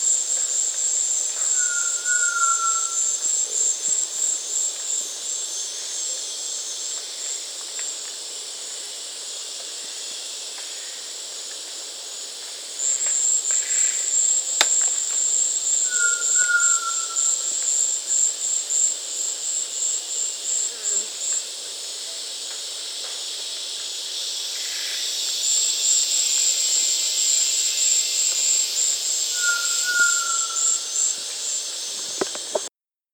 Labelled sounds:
Ochre-striped Antpitta (Grallaria dignissima)
- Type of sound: song
- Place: El Eden, Orellana, Orellana, Ecuador
- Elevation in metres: 240
- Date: 2022-01-12 12:30